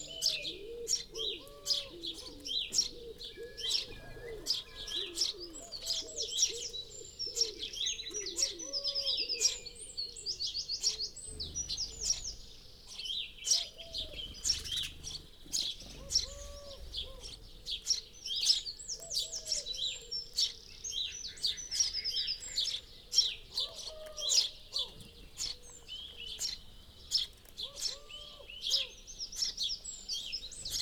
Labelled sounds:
Eurasian Tree Sparrow (Passer montanus)
- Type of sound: call
- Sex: female, male
- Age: juvenile
- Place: Ryedale District (near Helperthorpe), North Yorkshire, England, United Kingdom
- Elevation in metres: 80
- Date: 2013-07-02 05:11
- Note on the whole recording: Tree sparrow calls ... not filtered ... open lavalier mics ... recorded close to nest